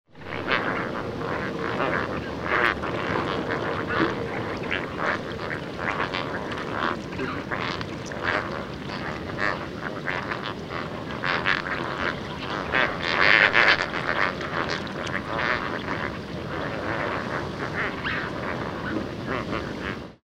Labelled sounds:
Lesser Flamingo (Phoeniconaias minor)
- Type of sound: call
- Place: Walvisbay area, Namibia
- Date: 2016-11-07 16:00